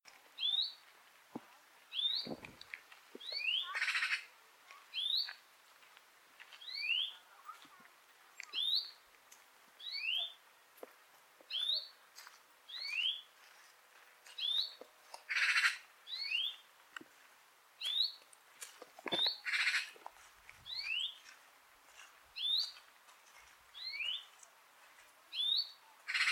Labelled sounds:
European Greenfinch (Chloris chloris)
- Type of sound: call
- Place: Sofiero Castle, Helsingborg, Skåne, Sweden
- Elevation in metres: 30
- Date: 2018-07-24 15:00